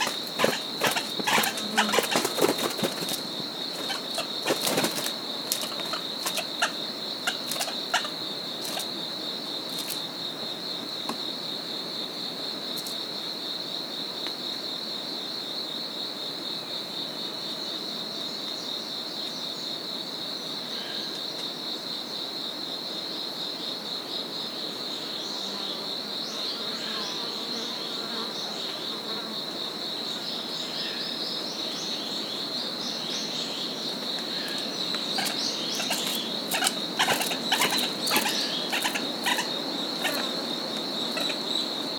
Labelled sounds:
White-backed Woodpecker (Dendrocopos leucotos)
- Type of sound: call
- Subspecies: owstoni
- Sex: male
- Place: Yuwandake area, Amami Island, Japan
- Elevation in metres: 550
- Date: 2013-06-16 09:40
- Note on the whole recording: Two males seen perched on opposing sides of a tree trunk (dbh c.25cm) near the ground, having a kind of "face-off", with bills pointed upwards, occasionally almost touching the bills, and staying completely still between bouts of calling and rapid shuffling with wing noise towards the "opponent". [I left commentary on this track, which is two cuts spliced together] This taxon is very distinctive and sometimes split as Amami or Owston's Woodpecker